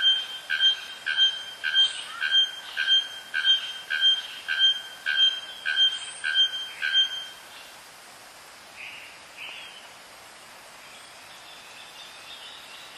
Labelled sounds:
Bare-throated Bellbird (Procnias nudicollis)
- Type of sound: song